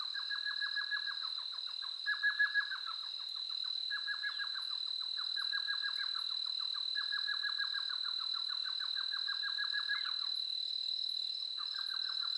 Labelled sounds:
Elf Owl (Micrathene whitneyi)